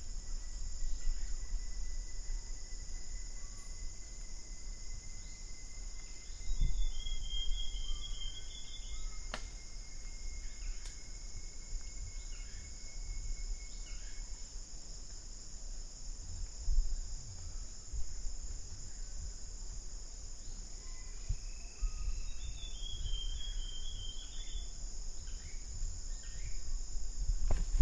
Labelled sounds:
Rothschild's Grosbeak (Cyanocompsa rothschildii)
- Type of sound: song